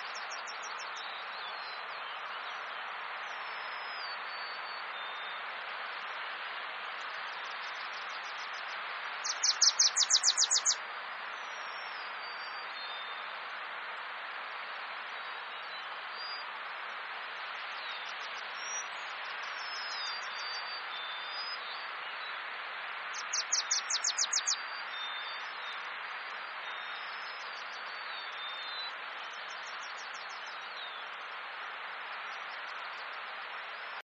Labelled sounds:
Wilson's Warbler (Cardellina pusilla)
- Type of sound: song